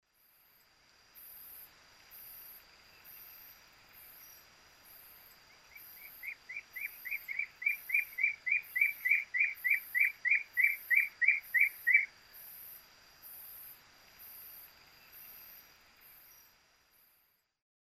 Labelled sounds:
Rusty-breasted Nunlet (Nonnula rubecula)
- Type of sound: song
- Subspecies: rubecula
- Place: Yacutinga Lodge, Andresito, Misiones, Argentina
- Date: 2003-03-18